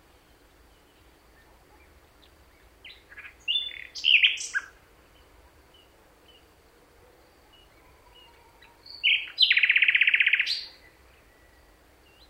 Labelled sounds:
Common Nightingale (Luscinia megarhynchos)
- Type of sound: song